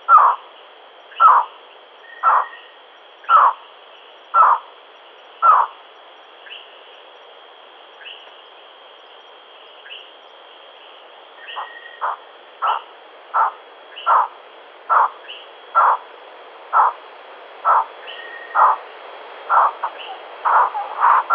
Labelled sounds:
Cebu Hawk-Owl (Ninox rumseyi)
- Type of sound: call